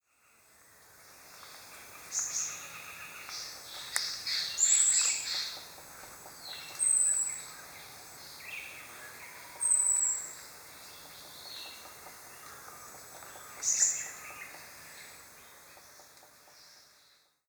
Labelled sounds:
Yellow-breasted Flowerpecker (Prionochilus maculatus)
- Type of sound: call, song
- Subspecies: septentrionalis
- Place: Khlong Mon Substation, Khlong Saeng Wildlife Sanctuary, Suratthani Province, Thailand
- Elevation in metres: 100
- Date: 2016-03-16 07:40
- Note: Response to payback of Ashy Drongo call